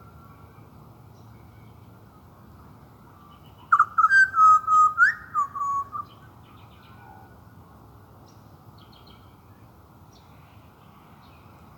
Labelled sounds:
Pied Butcherbird (Cracticus nigrogularis)